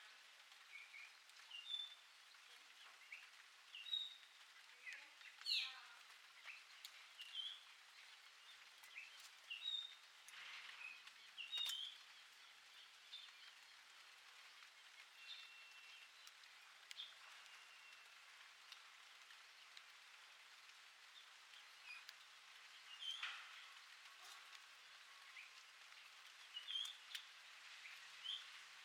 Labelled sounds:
Yellow Oriole (Icterus nigrogularis)
- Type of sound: song
- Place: Cereté, Córdoba, Colombia
- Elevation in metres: 10
- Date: 2016-05-08 12:30